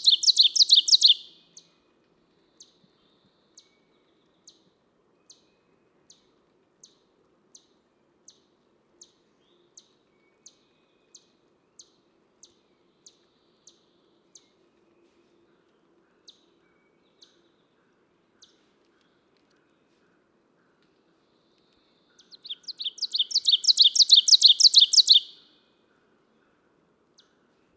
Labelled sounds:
Ovenbird (Seiurus aurocapilla)
- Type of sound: song